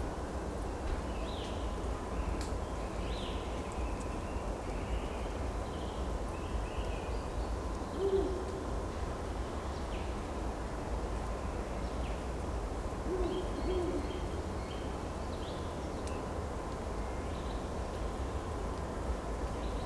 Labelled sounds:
Ural Owl (Strix uralensis)